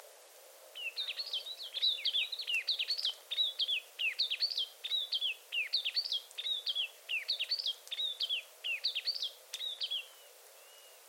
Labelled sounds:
Rufous-vented Grass Babbler (Laticilla burnesii)
- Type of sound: song
- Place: Kot Qaim Khan, Ferozepur, Punjab, India
- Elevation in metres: 200
- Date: 2018-12-29 09:00